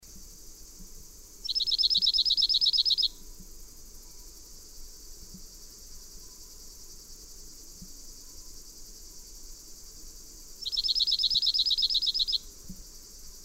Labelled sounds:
Cirl Bunting (Emberiza cirlus)
- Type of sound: song
- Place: Bocchigliero (CS), Italy
- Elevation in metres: 960
- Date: 2012-07-11 09:16